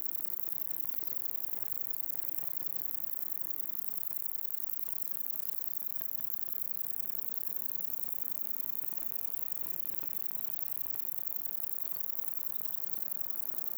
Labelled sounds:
Long-winged Conehead (Conocephalus fuscus)
- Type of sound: calling song